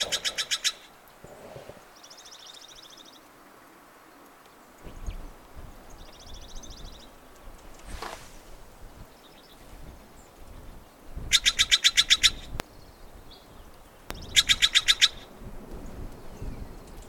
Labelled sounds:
Steller's Jay (Cyanocitta stelleri)
- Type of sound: call
- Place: Private Feeder - Sanborn Drive, Estes Park, United States
- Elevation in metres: 2400
- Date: 2023-04-05 09:00
- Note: Recorded with my ZOOM H5 Handy Recorder. High Pass Filter applied with Audacity. I had started my recorder to record the calling bird in the tree. Just when I was about to start the recording the bird came out in the light. Chose, pictures or recording and I chose recording